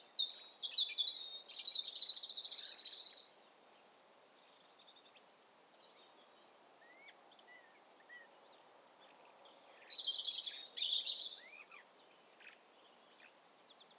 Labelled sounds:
European Robin (Erithacus rubecula)
- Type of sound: song